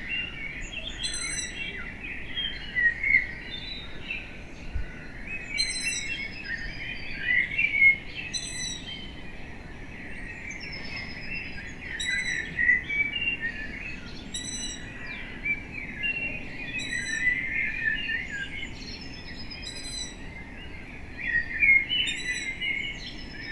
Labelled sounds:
Long-eared Owl (Asio otus)